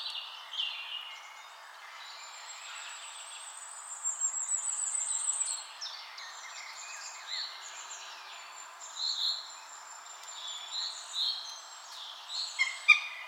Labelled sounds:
Northern Goshawk (Accipiter gentilis)
- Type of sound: call